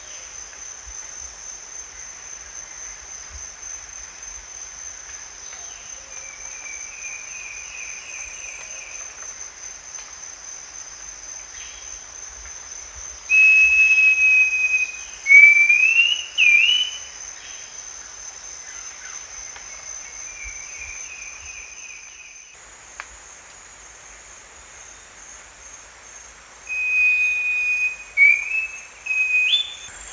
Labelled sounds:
Brown-winged Schiffornis (Schiffornis turdina)
- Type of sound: song